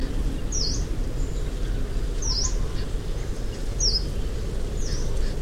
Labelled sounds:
Yellow-browed Warbler (Phylloscopus inornatus)
- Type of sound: call
- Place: St Mary's, Isles of Scilly, England, United Kingdom
- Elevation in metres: 10
- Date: 2017-10-08 09:00